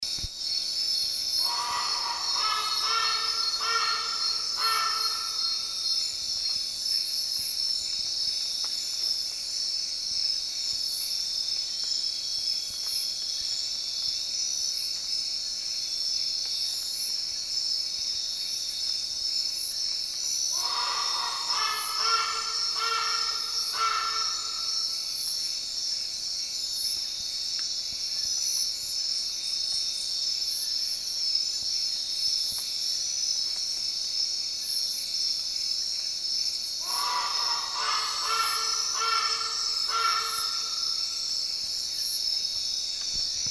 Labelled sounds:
Black-billed Brushturkey (Talegalla fuscirostris)
- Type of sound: song
- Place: Ekame Lodge, Elevala River, Western Province, Papua New Guinea
- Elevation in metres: 40
- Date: 2008-08-06 21:00
- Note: Calling at night, but spoilt by insect noise